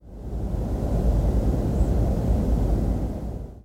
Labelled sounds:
Hawfinch (Coccothraustes coccothraustes)
- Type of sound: nocturnal flight call
- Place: Tarnos, Landes, Nouvelle-Aquitaine, France
- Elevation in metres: 40
- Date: 2020-03-25 00:45